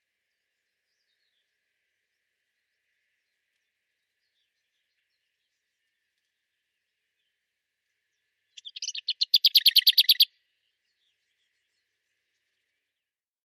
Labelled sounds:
Lesser Whitethroat (Curruca curruca)